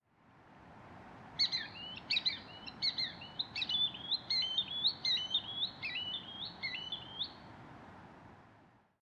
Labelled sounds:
Green Sandpiper (Tringa ochropus)
- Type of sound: call, song
- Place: Umeå stad, Västerbottens län, Sweden
- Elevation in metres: 10
- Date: 2021-05-08 21:00